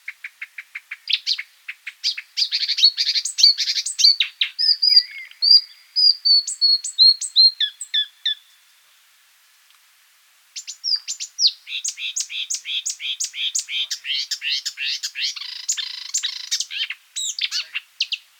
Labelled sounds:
Marsh Warbler (Acrocephalus palustris)
- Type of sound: song